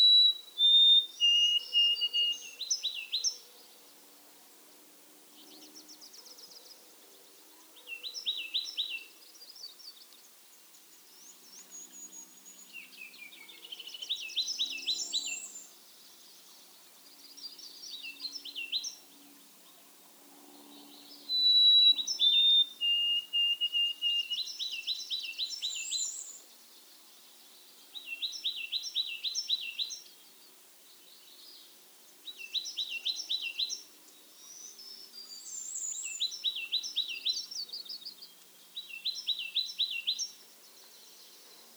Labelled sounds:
Bay-breasted Warbler (Setophaga castanea)
- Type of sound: song